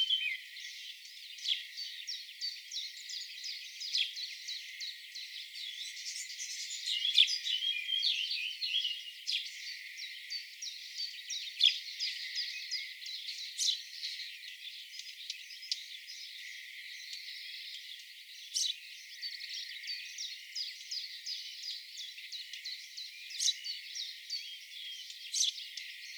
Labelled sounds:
Eurasian Blackcap (Sylvia atricapilla)
- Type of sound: song